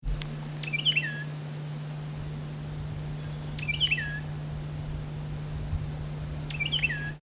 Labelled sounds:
White-bellied Wren (Uropsila leucogastra)
- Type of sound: song
- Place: Estacion biologica de Chamela, Jalisco, Mexico
- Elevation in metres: 88
- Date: 2010-05-30 14:30
- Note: No sight of the bird. Singing close by in thick undergrowth